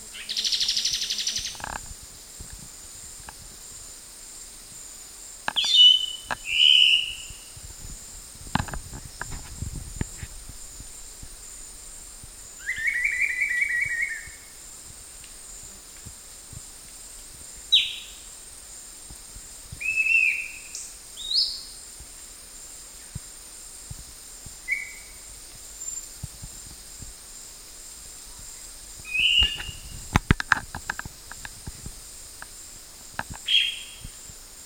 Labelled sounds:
Lawrence's Thrush (Turdus lawrencii)
- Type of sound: song